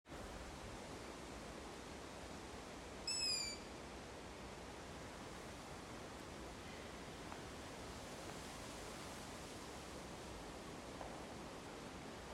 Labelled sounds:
Long-eared Owl (Asio otus)
- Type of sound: begging call
- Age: juvenile
- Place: Garnanäs, Ronneby Municipality, Blekinge län, Sweden
- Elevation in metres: 10
- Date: 2023-07-02 22:20